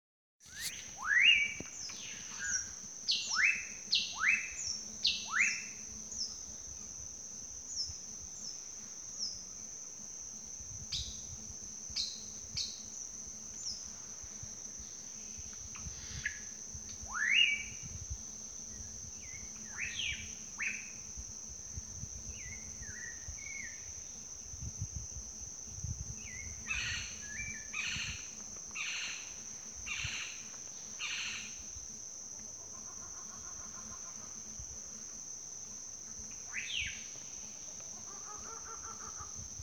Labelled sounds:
Melodious Blackbird (Dives dives)
- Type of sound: song
- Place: Parque Eco-Arqueológico Los Naranjos, Santa Cruz de Yojoa, Cortés, Honduras
- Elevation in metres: 650
- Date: 2015-08-09 10:00